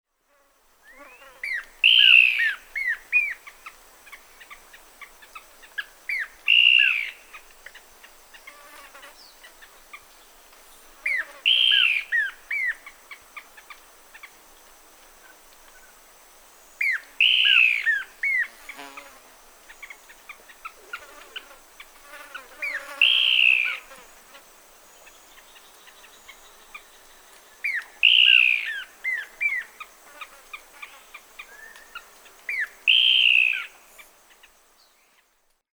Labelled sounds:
Riparian Antbird (Cercomacroides fuscicauda)
- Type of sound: canto
- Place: Ramal do Noca, Brazil
- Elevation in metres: 200
- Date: 2018-07-16 11:35
- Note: Casal